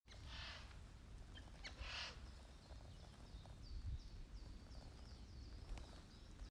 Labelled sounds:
Eurasian Jay (Garrulus glandarius)
- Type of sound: imitation
- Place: Günser Gebirge, Austria
- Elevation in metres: 700
- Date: 2023-04-01 13:00